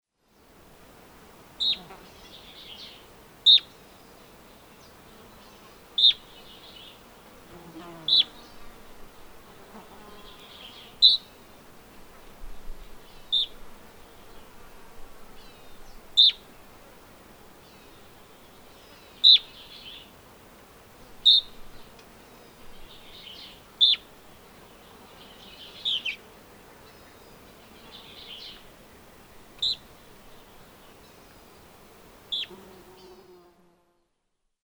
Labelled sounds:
Canyon Wren (Catherpes mexicanus)
- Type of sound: call
- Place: Montosa Canyon, Santa Rita Mtns, Santa Cruz County, Arizona, United States
- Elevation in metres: 1300
- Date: 2020-05-29 11:47
- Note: I was observing an adult (presumed to be the male) with a group of fledglings. I believe this recording is the adult